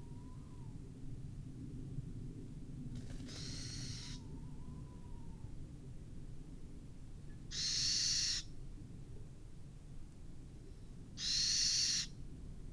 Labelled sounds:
Little Owl (Athene noctua)
- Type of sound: call